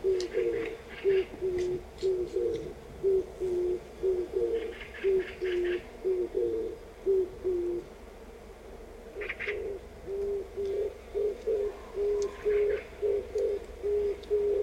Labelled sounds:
Oriental Turtle Dove (Streptopelia orientalis)
- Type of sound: song